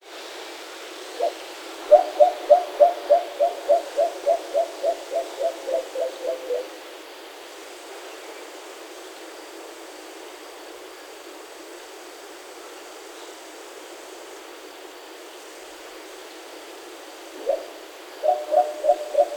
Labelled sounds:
Pheasant Coucal (Centropus phasianinus)
- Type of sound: call
- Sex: male
- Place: Fraser Island, Fraser Coast Regional, Queensland, Australia
- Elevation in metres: 60
- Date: 2016-12-26 07:30
- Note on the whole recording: Typical advertising call. Some filtering applied to reduce wind noise